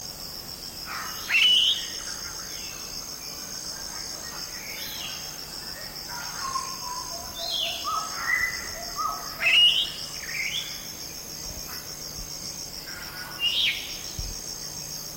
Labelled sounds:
Golden Myna (Mino anais)
- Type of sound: song
- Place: Tangguh, West Papua, Indonesia
- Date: 2002-03-25 06:40